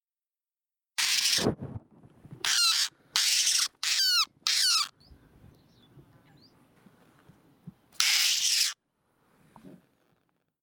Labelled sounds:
Eurasian Wryneck (Jynx torquilla)
- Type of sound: alarm call
- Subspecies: torquilla
- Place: Boerderij Meijendel eo, Meijendel, Wassenaar, ZH, Netherlands
- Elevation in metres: 0
- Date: 2018-08-29 09:00
- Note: Alarm calls of a bird in the hand. High pass filter used and recording cut (in order to reduce some background noise)